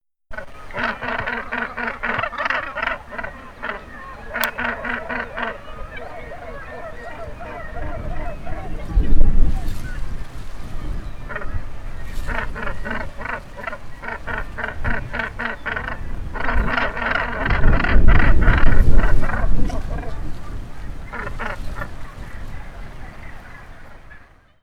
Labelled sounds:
Northern Gannet (Morus bassanus)
- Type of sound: call
- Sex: female, male
- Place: Bempton, East Riding of Yorkshire, England, United Kingdom
- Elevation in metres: 40
- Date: 2017-05-21 10:30